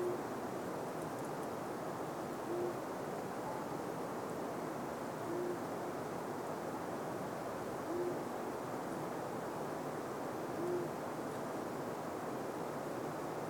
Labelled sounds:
Long-eared Owl (Asio otus)
- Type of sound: song